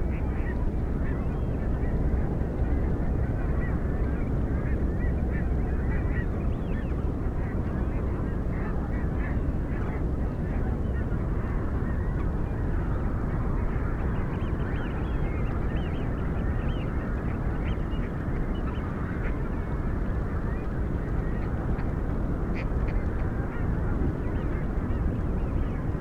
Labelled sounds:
Pink-footed Goose (Anser brachyrhynchus)